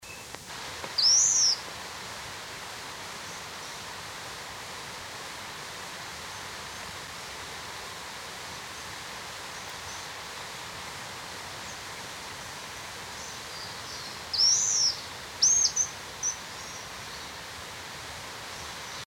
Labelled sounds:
Slaty-backed Chat-Tyrant (Ochthoeca cinnamomeiventris)
- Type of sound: call
- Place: Morona-Santiago: mid Gualaceo-Limón road, Ecuador
- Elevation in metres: 2280
- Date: 1984-06-15